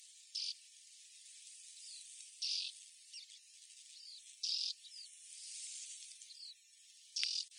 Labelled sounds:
Mediterranean Short-toed Lark (Alaudala rufescens)
- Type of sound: flight call
- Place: Ezor Be'er Sheva, Be'er Sheva, South District, Israel
- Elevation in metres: 260
- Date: 2020-02-18 07:00